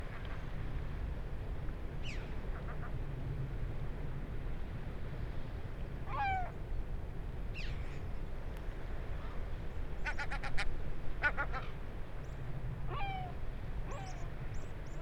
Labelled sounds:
Great Black-backed Gull (Larus marinus)
- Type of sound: flight call
- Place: Skokholm Island, Pembrokeshire, Wales, United Kingdom
- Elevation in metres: 30
- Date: 2016-05-18 08:22